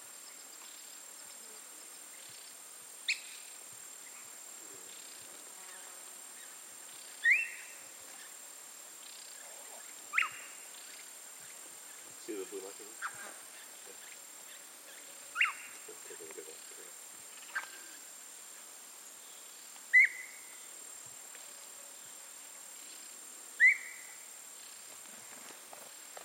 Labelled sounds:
Blue Mockingbird (Melanotis caerulescens)
- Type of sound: call